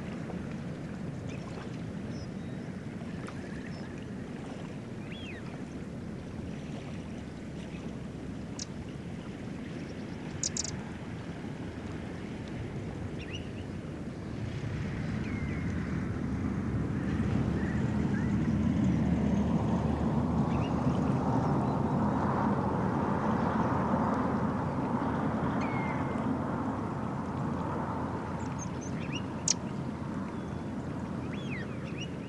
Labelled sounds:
Spotted Redshank (Tringa erythropus)
- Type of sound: flight call